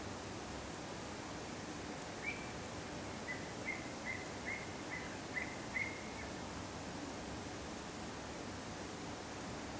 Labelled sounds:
Pied Avocet (Recurvirostra avosetta)
- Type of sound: nocturnal flight call
- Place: Dunkerque, Nord, Hauts-de-France, France
- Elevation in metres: 10
- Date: 2021-04-13 22:19